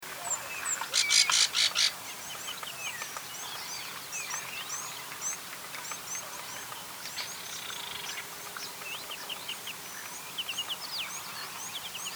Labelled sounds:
Cardinal Woodpecker (Dendropicos fuscescens)
- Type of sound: call
- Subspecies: intermedius
- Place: Polokwane Game Reserve, Polokwane, Limpopo, South Africa
- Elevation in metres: 1300
- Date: 2019-10-30 05:54